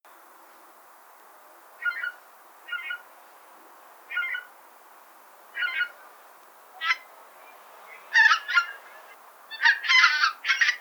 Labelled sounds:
Greater White-fronted Goose (Anser albifrons)
- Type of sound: flight call, nocturnal flight call
- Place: Arnhem, Arnhem, Gelderland, Netherlands
- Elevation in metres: 10
- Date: 2019-11-08 22:06